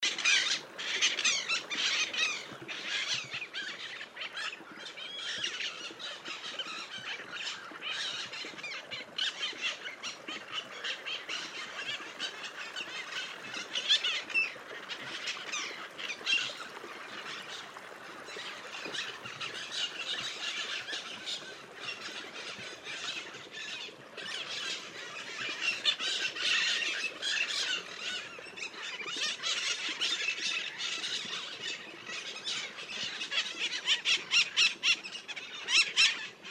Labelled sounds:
Cordilleran Parakeet (Psittacara frontatus)
- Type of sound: call
- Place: Hacienda Limon, Cajamarca, Peru
- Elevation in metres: 2000
- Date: 2015-06-17 10:00